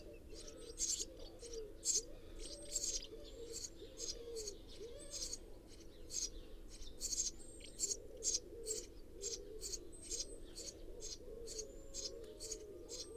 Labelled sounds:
Eurasian Tree Sparrow (Passer montanus)
- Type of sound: call, hatchling or nestling
- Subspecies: montanus
- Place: Ryedale District (near Helperthorpe), North Yorkshire, England, United Kingdom
- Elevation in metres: 80
- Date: 2020-08-02 06:00